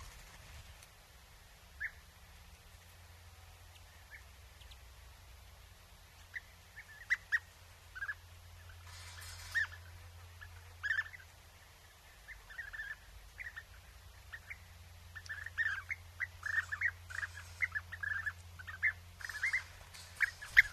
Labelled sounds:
European Bee-eater (Merops apiaster)